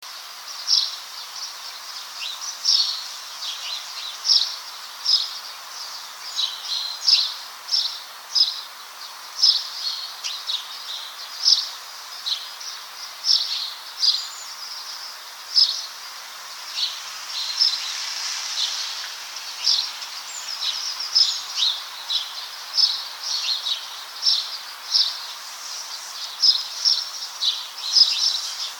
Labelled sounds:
House Sparrow (Passer domesticus)
- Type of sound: call
- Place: Laajakallio, Kirkkonummi, Uusimaa, Finland
- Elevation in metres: 30
- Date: 2014-02-26 09:38